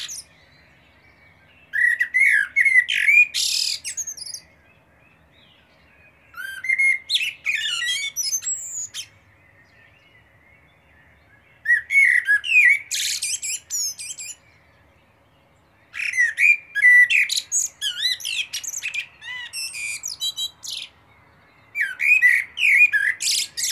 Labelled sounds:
Common Blackbird (Turdus merula)
- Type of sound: song